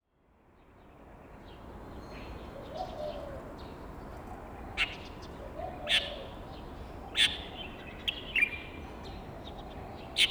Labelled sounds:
Light-vented Bulbul (Pycnonotus sinensis)
- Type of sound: call, song
- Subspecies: sinensis
- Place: Tianlin Community, Shanghai, China
- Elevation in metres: 10
- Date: 2022-12-03 07:45